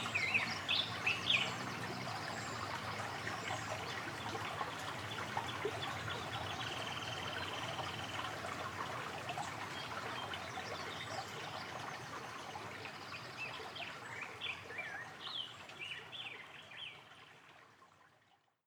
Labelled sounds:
Black-headed Grosbeak (Pheucticus melanocephalus)
- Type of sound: song